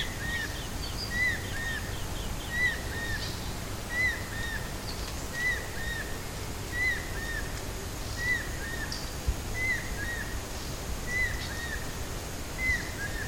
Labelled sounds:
Stork-billed Kingfisher (Pelargopsis capensis)